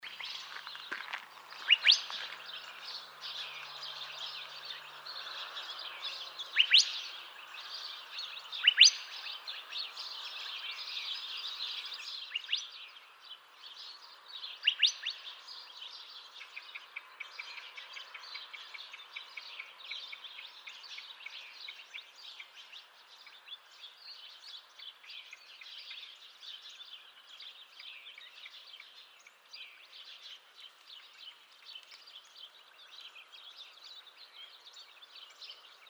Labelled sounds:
Curve-billed Thrasher (Toxostoma curvirostre)
- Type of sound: call
- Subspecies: palmeri
- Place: Bisbee, Cochise County, Arizona, United States
- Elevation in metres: 1500
- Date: 2016-10-23 06:40